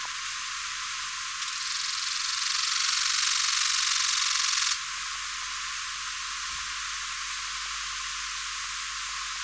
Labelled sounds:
Lesser Predatory Bush-cricket (Saga campbelli)
- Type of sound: calling song
- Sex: male
- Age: adult
- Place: Thessaloniki, Umg. Thessaloniki, Greece
- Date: 1987-08-14
- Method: studio recording
- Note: Filename: saca8704.wav; tape no.: U42/85r